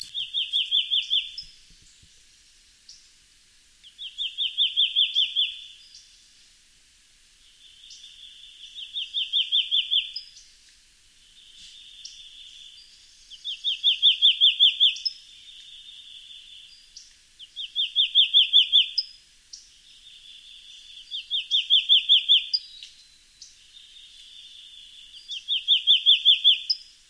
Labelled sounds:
Golden Vireo (Vireo hypochryseus)
- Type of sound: song
- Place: canyon del sabino Santa María Tecomavaca, Santa María Tecomavaca, Oaxaca, Mexico
- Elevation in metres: 650
- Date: 2017-07-04 10:00
- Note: wildtronics mono amplified DR05 audacity AuFilter and normalized -3db